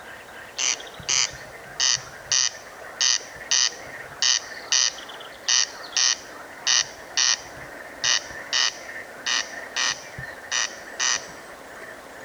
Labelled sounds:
Corn Crake (Crex crex)
- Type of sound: song
- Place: Soulaire-et-Bourg, Maine-et-Loire, Pays de la Loire, France
- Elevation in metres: 20
- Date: 2021-05-10 06:00